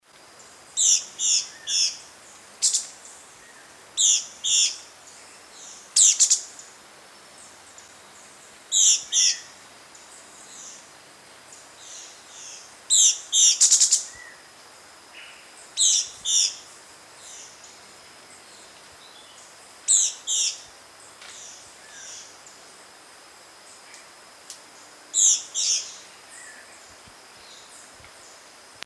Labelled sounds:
Star-throated Antwren (Rhopias gularis)
- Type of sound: call, calls a and b
- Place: Ubatuba, SP. Corcovado, Brazil
- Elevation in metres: 20
- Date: 1995-04-29 07:00